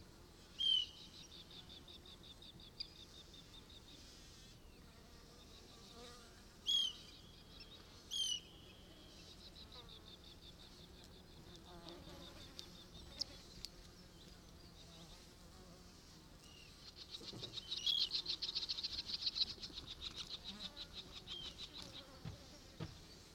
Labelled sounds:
Arctic Tern (Sterna paradisaea)